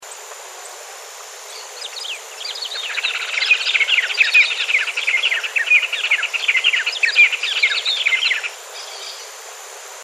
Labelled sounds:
White-rumped Tanager (Cypsnagra hirundinacea)
- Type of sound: song
- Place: P.A. Agua Branca, Nova Olinda, State of Tocantins, Brazil
- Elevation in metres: 240
- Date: 2009-05-19 09:00